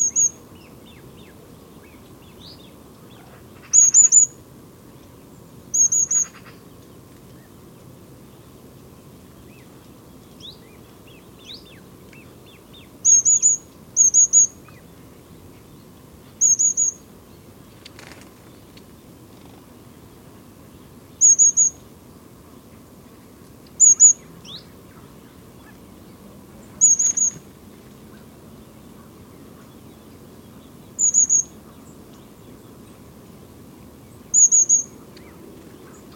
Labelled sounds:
Long-tailed Tit (Aegithalos caudatus)
- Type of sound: call